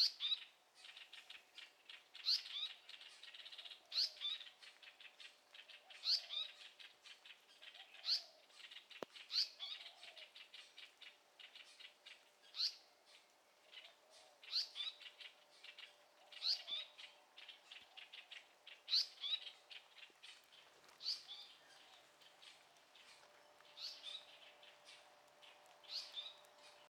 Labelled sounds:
Amur Paradise Flycatcher (Terpsiphone incei)
- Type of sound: alarm call